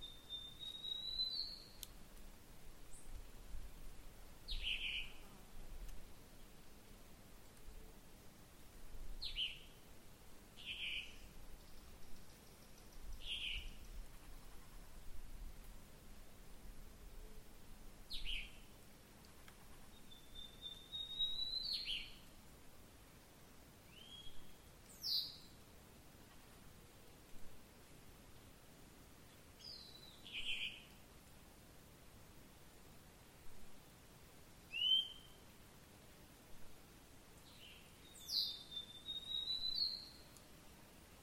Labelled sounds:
Grey-and-gold Warbler (Myiothlypis fraseri)
- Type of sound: song